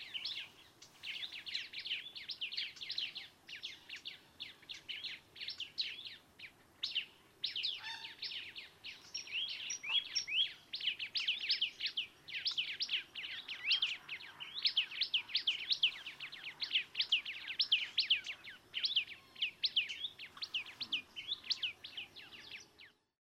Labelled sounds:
Common Tailorbird (Orthotomus sutorius)
- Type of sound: call